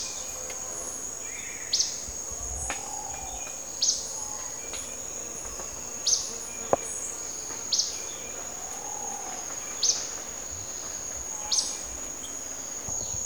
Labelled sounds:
Acadian Flycatcher (Empidonax virescens)
- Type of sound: call